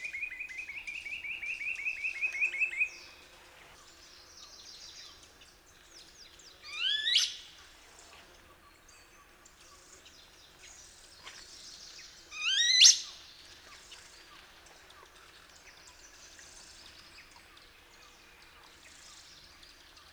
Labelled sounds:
Strong-billed Woodcreeper (Xiphocolaptes promeropirhynchus)